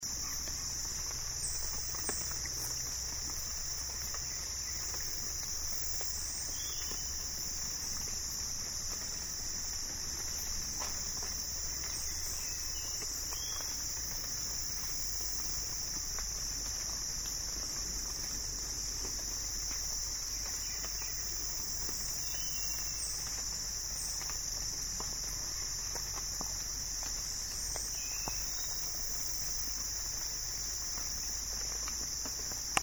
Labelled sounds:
Red-and-black Thrush (Geokichla mendeni)
- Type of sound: song
- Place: north of Kawalu, Peleng (site 1), Indonesia
- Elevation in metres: 50
- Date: 2011-06-25 06:15
- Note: The double high pitched notes at the beginning are probably the thrush calling